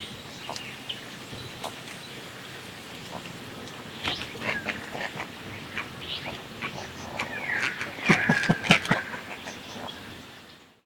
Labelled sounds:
Eastern Cattle Egret (Bubulcus coromandus)
- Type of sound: call
- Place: Maleny, Sunshine Coast Regional, Queensland, Australia
- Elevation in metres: 420
- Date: 2017-11-19 08:30
- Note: Adult birds at nesting site